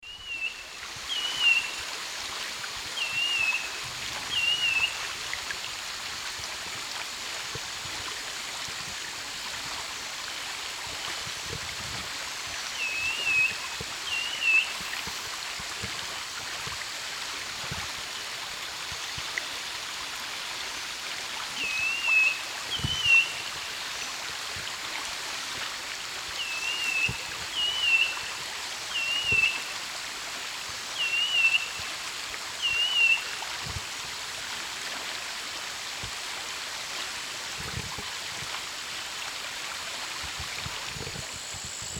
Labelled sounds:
Speckled Mourner (Laniocera rufescens)
- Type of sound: call
- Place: Reserva Biologica Indio Maiz, Nicaragua
- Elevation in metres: 100
- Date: 2011-03-21